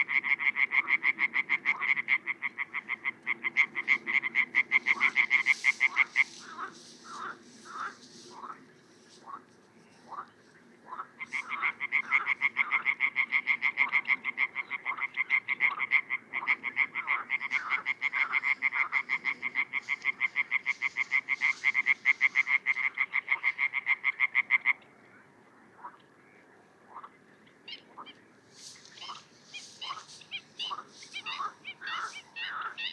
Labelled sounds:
Common Tree Frog (Hyla arborea)
- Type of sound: advertisement call